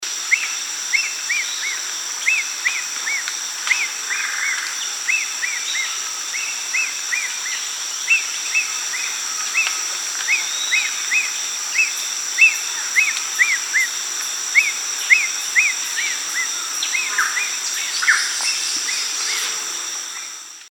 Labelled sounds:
Ornate Hawk-Eagle (Spizaetus ornatus)
- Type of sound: song
- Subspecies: ornatus
- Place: Parque Nacional da Amazônia, Brazil
- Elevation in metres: 50
- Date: 2000-11-24 10:28
- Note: Single bird soaring high over terra firme forest